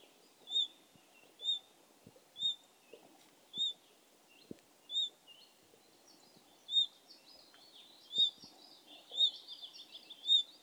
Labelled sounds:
Red-breasted Flycatcher (Ficedula parva)
- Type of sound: call
- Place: Gorod Severoural'sk, Sverdlovskaya oblast', Russian Federation
- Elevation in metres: 260
- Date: 2018-06-11 15:00